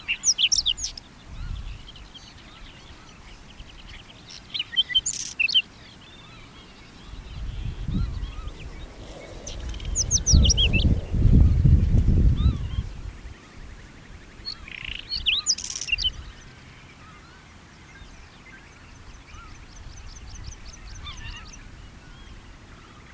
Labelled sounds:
Whinchat (Saxicola rubetra)
- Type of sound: song